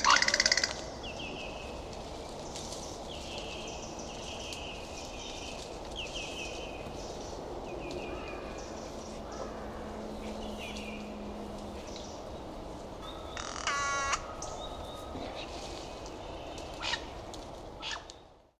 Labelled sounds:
Carrion Crow (Corvus corone)
- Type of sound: call